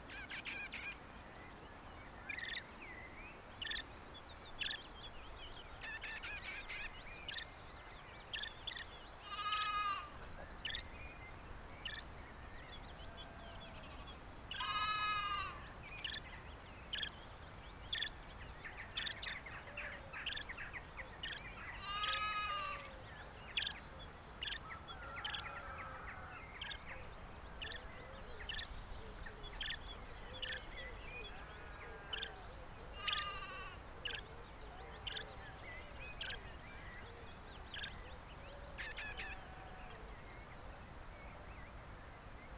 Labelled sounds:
Great Grey Shrike (Lanius excubitor)
- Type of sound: song